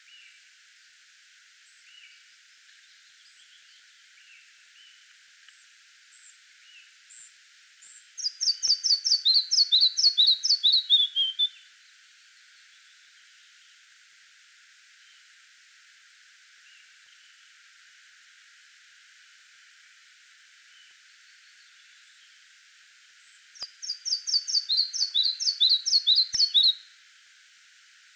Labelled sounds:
Red-breasted Flycatcher (Ficedula parva)